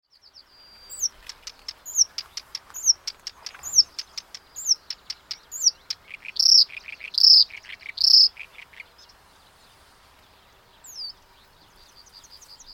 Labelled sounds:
Blyth's Reed Warbler (Acrocephalus dumetorum)
- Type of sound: song
- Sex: male
- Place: Działdowo (near Kurki), działdowski, warmińsko-mazurskie, Poland
- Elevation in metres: 140
- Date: 2018-07-05 06:00